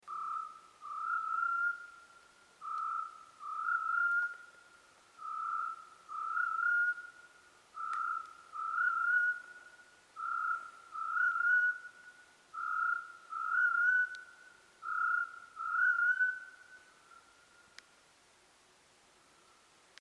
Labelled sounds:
Chestnut-breasted Partridge (Arborophila mandellii)
- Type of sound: call
- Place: Lama Camp, near Eaglenest WLS, Arunachal Pradesh, India
- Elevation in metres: 2400
- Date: 2019-03-19 17:27